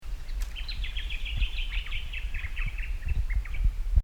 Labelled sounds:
Yellow-faced Honeyeater (Caligavis chrysops)
- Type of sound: song
- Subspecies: chrysops
- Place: Mogo Creek, Yengo National Park, New South Wales, Australia
- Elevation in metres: 240